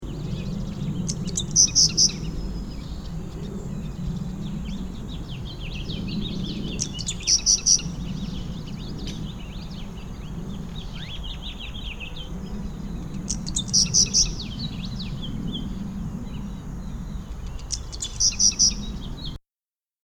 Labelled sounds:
Grass Wren (Cistothorus platensis)
- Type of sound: song
- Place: Mx, Distrito Federal, Xochimilco, Mexico
- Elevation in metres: 2300
- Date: 2010-06-22